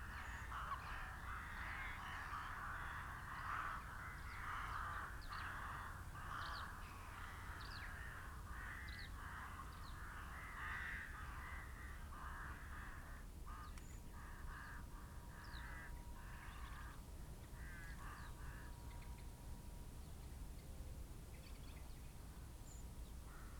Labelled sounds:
Rook (Corvus frugilegus)